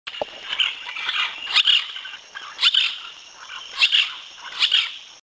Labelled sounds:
Ochre-backed Woodpecker (Celeus ochraceus)
- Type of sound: Call
- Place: Goiatins Tocantins, Brazil
- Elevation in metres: 190
- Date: 2007-01-27